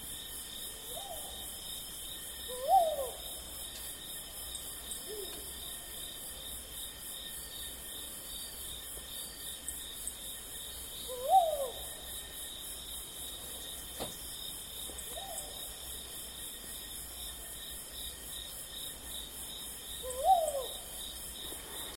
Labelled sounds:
African Wood Owl (Strix woodfordii)
- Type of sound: call